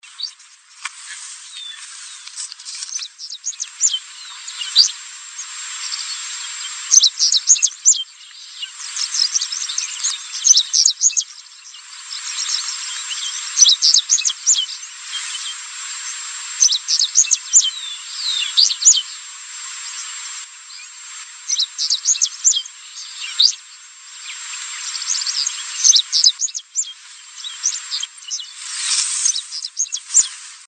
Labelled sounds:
Correndera Pipit (Anthus correndera)
- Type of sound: call
- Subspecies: chilensis
- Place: Wetland El Yali, Las Salinas Quinta Region, Chile
- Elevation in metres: 20
- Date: 2007-09-15 11:17
- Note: chilean name: Bailarin Chico